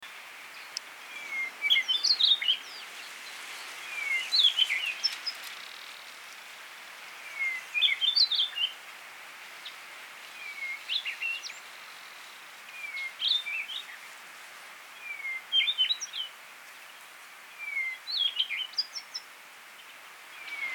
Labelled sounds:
Cape Robin-Chat (Cossypha caffra)
- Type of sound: song
- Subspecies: caffra
- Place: Faan Meintjes Nature Reserve (near Klerksdorp), Southern DC, North West, South Africa
- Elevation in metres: 1400
- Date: 2019-10-27 16:43